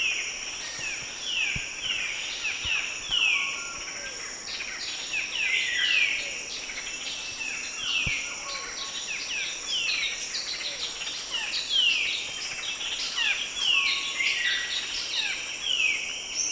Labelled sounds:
Spot-winged Monarch (Symposiachrus guttula)
- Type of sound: call
- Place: Klasow Valley, Sorong, Papua Barat, Indonesia
- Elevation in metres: 100
- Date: 2017-11-03